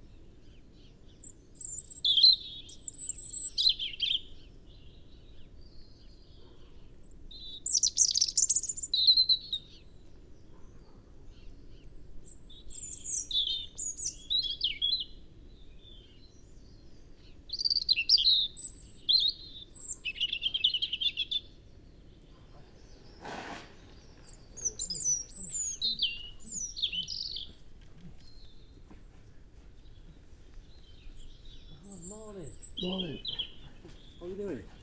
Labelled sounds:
European Robin (Erithacus rubecula)
- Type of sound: song